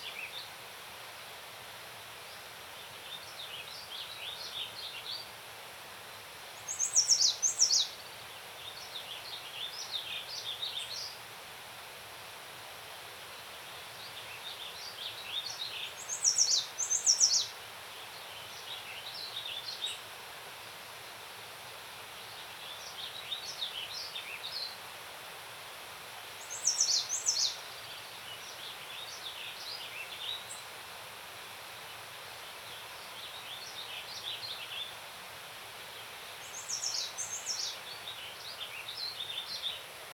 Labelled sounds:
American Yellow Warbler (Setophaga aestiva)